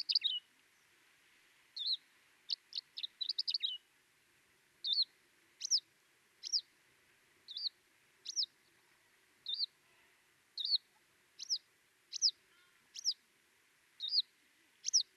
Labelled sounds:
Blanford's Lark (Calandrella blanfordi)
- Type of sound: song